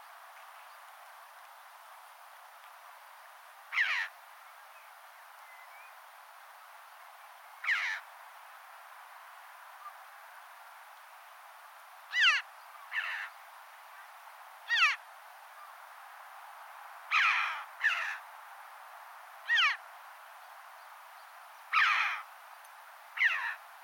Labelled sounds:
Red-billed Chough (Pyrrhocorax pyrrhocorax)
- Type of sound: call